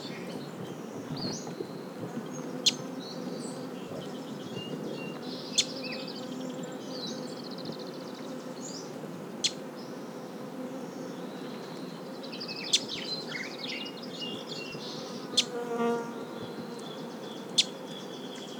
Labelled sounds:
Wilson's Warbler (Cardellina pusilla)